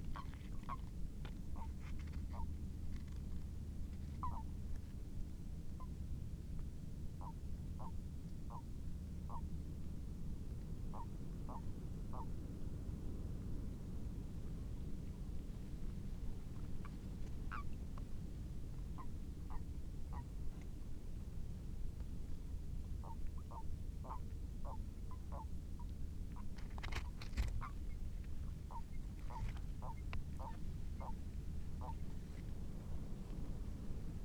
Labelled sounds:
Common Toad (Bufo bufo)
- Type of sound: advertisement call